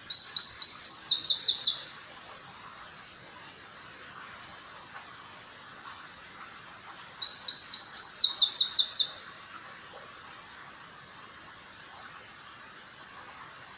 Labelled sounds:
Dull-mantled Antbird (Sipia laemosticta)
- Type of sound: song